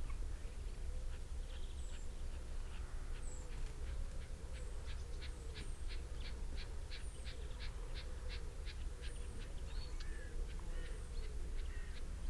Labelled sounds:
Red-legged Partridge (Alectoris rufa)
- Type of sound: call